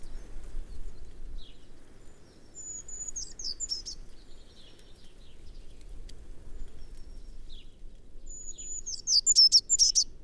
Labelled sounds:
Eurasian Blue Tit (Cyanistes caeruleus)
- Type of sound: call, song
- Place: Ryedale District (near Helperthorpe), North Yorkshire, England, United Kingdom
- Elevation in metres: 80
- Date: 2017-04-12 06:07
- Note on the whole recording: Blue tit song ... call ..? not filtered ... parabolic ... background noise ... recorded close to nest site